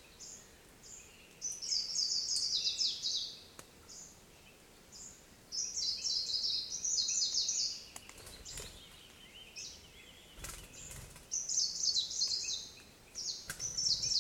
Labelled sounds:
Greenish Warbler (Phylloscopus trochiloides)
- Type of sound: song